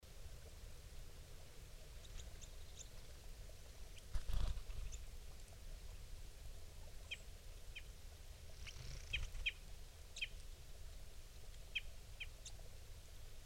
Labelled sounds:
Red Crossbill (Loxia curvirostra)
- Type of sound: call
- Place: Sierra de Segura (near Don Domingo), Jaén, Andalucía, Spain
- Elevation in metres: 1700
- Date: 2021-11-06